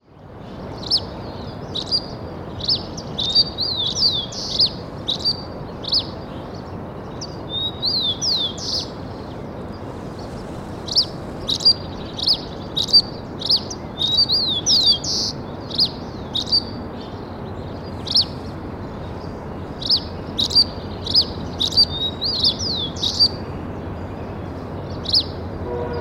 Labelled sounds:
Grey-hooded Sierra Finch (Phrygilus gayi)
- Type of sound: song
- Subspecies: minor
- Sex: male
- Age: adult
- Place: Humedal de Mantagua, Valparaíso, Chile
- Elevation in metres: 10
- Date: 2023-10-09 07:10